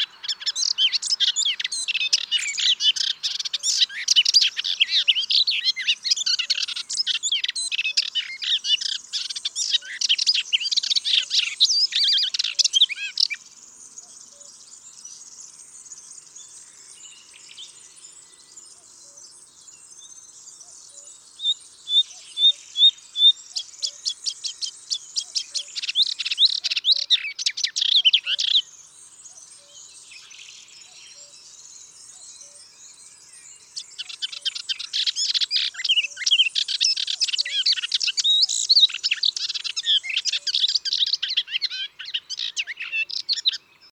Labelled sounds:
Melodious Warbler (Hippolais polyglotta)
- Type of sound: song